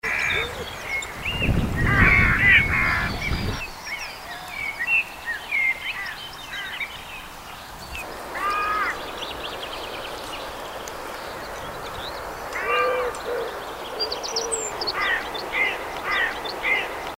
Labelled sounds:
Carrion Crow (Corvus corone)
- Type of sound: call
- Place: Blackness, Falkirk, Scotland, United Kingdom
- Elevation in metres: 0
- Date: 2013-05-11 06:30
- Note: A few distant birds in pine and deciduous woodland next to the sea